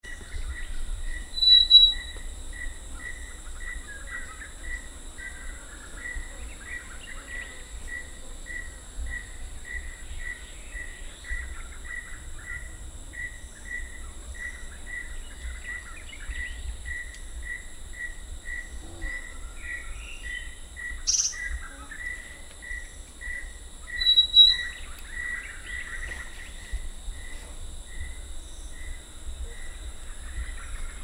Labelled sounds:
Green Hylia (Hylia prasina)
- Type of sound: call, song
- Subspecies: prasina
- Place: Korup National Park, Cameroon
- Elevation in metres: 100
- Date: 2012-03-29